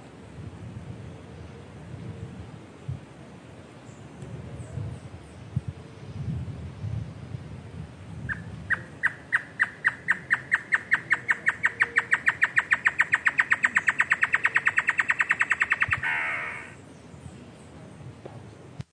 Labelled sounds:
Great Antshrike (Taraba major)
- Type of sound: song